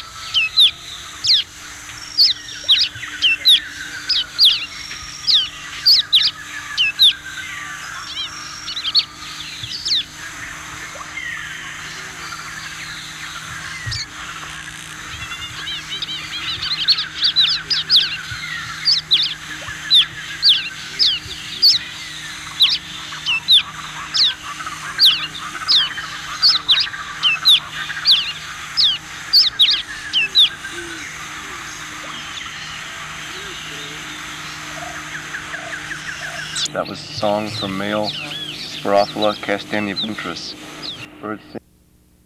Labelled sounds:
Chestnut-bellied Seedeater (Sporophila castaneiventris)
- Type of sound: call